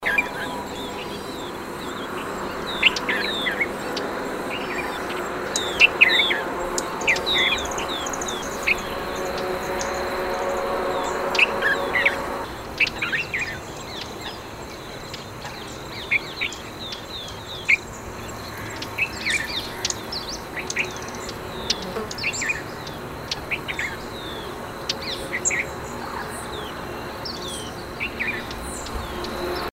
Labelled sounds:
Red-vented Bulbul (Pycnonotus cafer)
- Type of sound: call
- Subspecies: humayuni
- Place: Sultanpur Bird Sanctuary, India
- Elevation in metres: 220
- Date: 2012-11-02 14:00
- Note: Bush warbler calling in the foreground I think as well as a Hume's Leaf Warbler